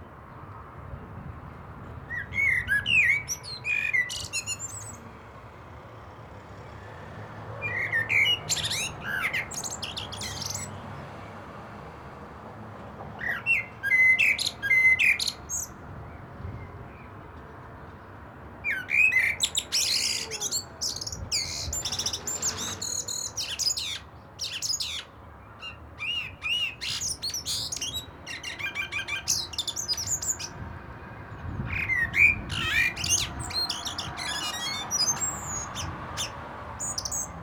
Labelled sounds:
Common Blackbird (Turdus merula)
- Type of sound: song